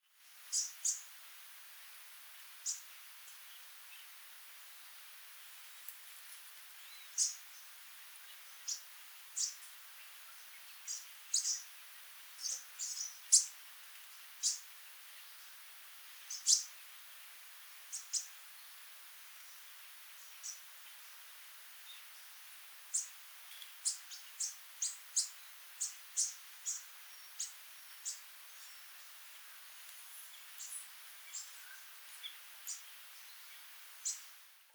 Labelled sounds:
Mrs. Gould's Sunbird (Aethopyga gouldiae)
- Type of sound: call
- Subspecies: dabryii
- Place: Phou Sam Soum, Xiangkhouang Province, Laos
- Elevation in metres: 2400
- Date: 2021-01-19 11:00
- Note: Two or three birds calling while feeding in a flowering tree